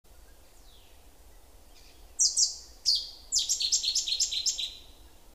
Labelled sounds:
Cetti's Warbler (Cettia cetti)
- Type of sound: alarm call
- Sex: male
- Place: arroyo algarbe, hinojos, huelva, andalucía, Spain
- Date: 2016-09-20